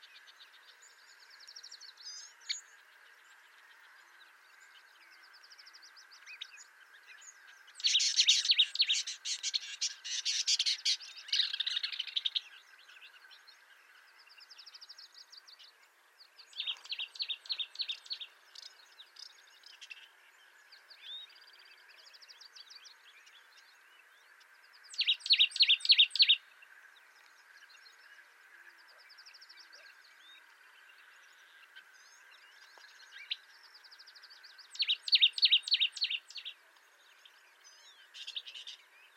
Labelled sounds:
Canyon Towhee (Melozone fusca)
- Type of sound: dawn song